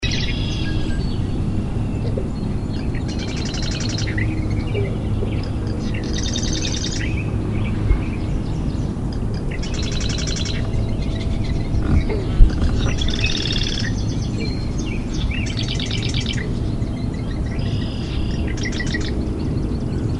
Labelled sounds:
Marsh Wren (Cistothorus palustris)
- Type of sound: song
- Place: Grand River (Near Glenshire Drive), United States
- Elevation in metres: 289
- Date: 2011-06-26 21:01